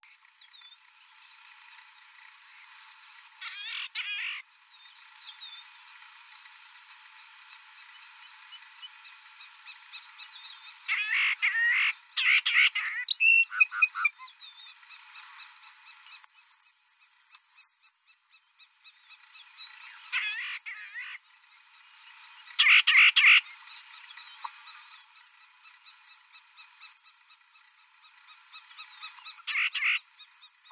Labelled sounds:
Hildebrandt's Starling (Lamprotornis hildebrandti)
- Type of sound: song
- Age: adult
- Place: Mara North Conservancy, Narok County, Kenya
- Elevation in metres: 1700
- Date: 2021-10-04 08:29
- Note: Bird singing from low acacia bush in savannah. Recording extracted from camera video. Amplified and wind and camera noise below 800 kHz removed using Audacity